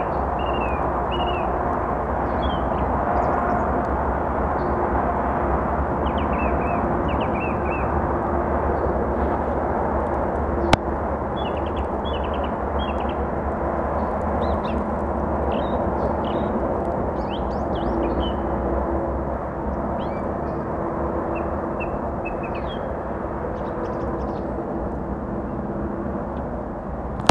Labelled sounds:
Common Blackbird (Turdus merula)
- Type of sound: song